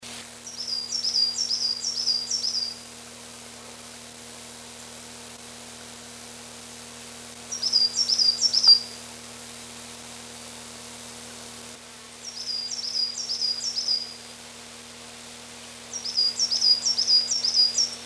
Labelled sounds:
Coal Tit (Periparus ater)
- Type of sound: call, song
- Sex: male
- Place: Irkutsky District, Irkutskaya oblast', Russian Federation
- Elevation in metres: 600
- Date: 1991-06-16 13:00